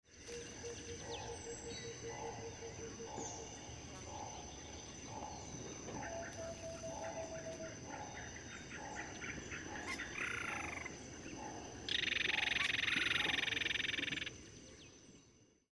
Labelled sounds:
Yellow-billed Turaco (Tauraco macrorhynchus)
- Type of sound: song
- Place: Kakum NP, Ghana
- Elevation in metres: 140
- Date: 2017-11-04 07:53